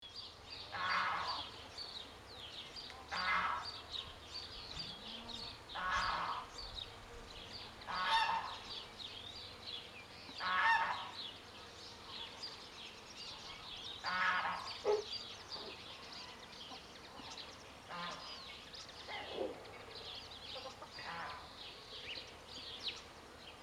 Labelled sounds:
House Sparrow (Passer domesticus)
- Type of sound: song
- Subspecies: domesticus
- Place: Toky, Pidvolochys'kyi district, Ternopil's'ka oblast, Ukraine
- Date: 2020-05-09 12:57